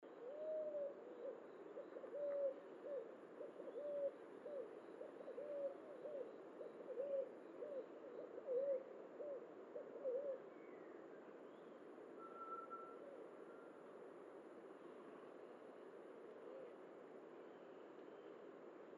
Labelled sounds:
Red-billed Pigeon (Patagioenas flavirostris)
- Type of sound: song
- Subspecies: flavirostris
- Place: Paval, Chiapas, Mexico
- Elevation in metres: 500
- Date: 2015-03-28 17:32